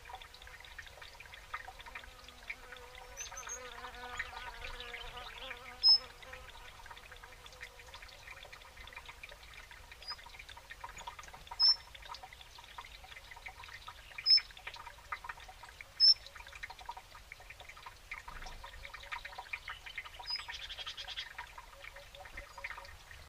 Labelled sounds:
Great Tit (Parus major)
- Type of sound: call